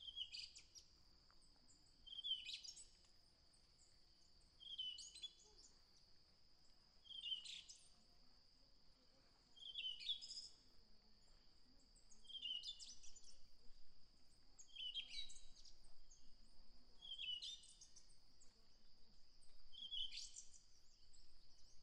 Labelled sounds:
Glossy-black Thrush (Turdus serranus)
- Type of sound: song